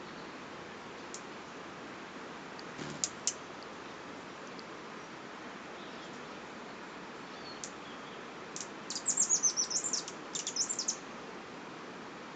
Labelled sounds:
Tyrian Metaltail (Metallura tyrianthina)
- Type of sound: song
- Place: Quebrada la Vieja, Bogotá, Colombia
- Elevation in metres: 2700
- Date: 2016-02-09 08:30